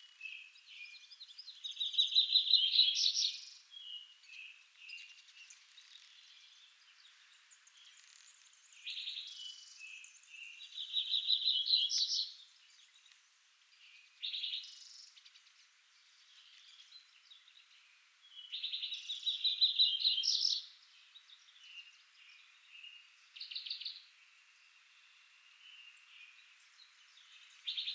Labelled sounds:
Audubon's Warbler (Setophaga auduboni)
- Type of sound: song